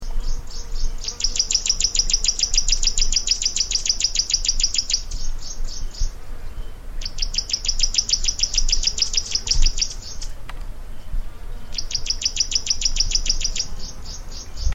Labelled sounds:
Tawny-flanked Prinia (Prinia subflava)
- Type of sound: call
- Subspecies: affinis
- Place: South Africa Nylsvley Nature Reserve, South Africa
- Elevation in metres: 1110
- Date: 2009-12-21 11:45